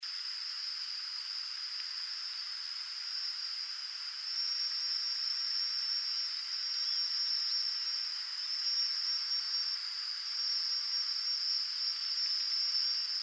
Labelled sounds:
Silver-Bell Cricket (Gryllodinus kerkennensis)
- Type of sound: calling song
- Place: Akrotiri, Limassol, Cyprus
- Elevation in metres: 0
- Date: 2022-04-23 20:00
- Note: dry flatland in Cyprus